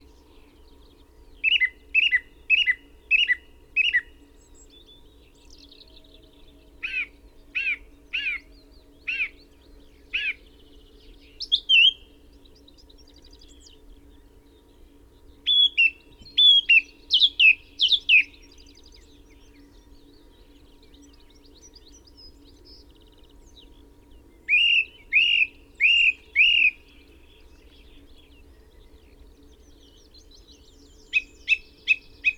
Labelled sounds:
Song Thrush (Turdus philomelos)
- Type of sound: song
- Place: Ryedale District (near Helperthorpe), North Yorkshire, England, United Kingdom
- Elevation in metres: 80
- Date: 2017-05-23 05:35